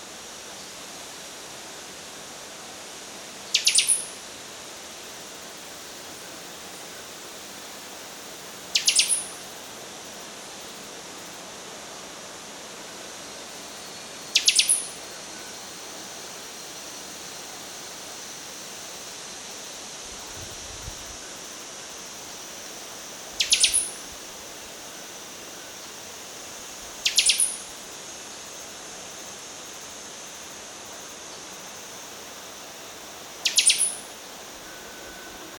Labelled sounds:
Buffy-fronted Seedeater (Sporophila frontalis)